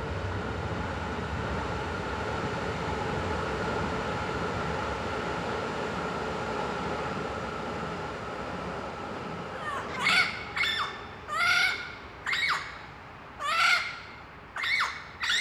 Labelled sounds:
Yellow-headed Amazon (Amazona oratrix)
- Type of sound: call